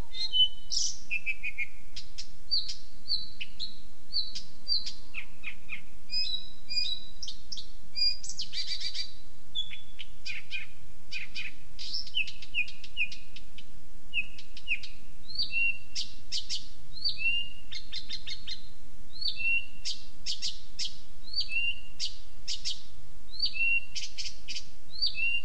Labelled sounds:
Blyth's Reed Warbler (Acrocephalus dumetorum)
- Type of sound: song